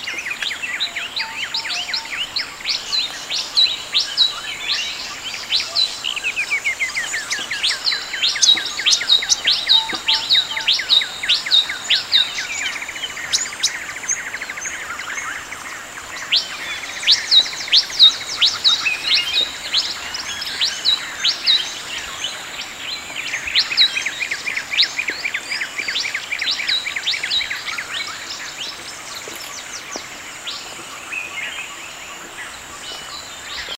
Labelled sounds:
Red-faced Cisticola (Cisticola erythrops)